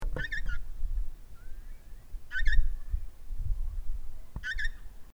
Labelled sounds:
Pink-footed Goose (Anser brachyrhynchus)
- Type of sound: flight call
- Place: Great Britain (near Holbeach Saint Matthews), Lincolnshire, England, United Kingdom
- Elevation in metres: 0
- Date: 2022-12-02 08:00
- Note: Calls from a single bird over saltings